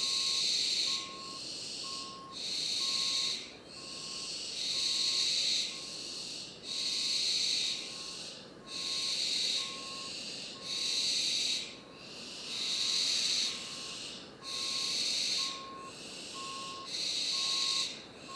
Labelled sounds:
Western Barn Owl (Tyto alba)